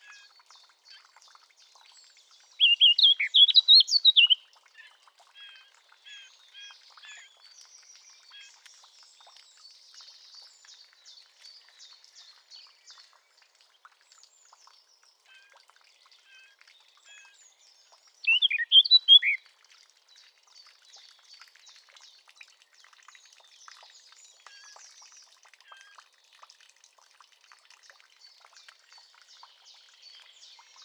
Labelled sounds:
Eurasian Blackcap (Sylvia atricapilla)